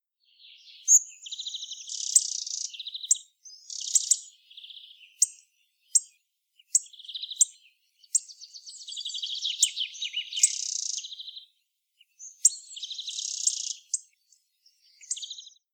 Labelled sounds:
Hawfinch (Coccothraustes coccothraustes)
- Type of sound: song
- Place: Essen-Werden, Ruhrgebiet, Nordrhein-Westfalen, Germany
- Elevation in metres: 130
- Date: 2016-03-12 07:03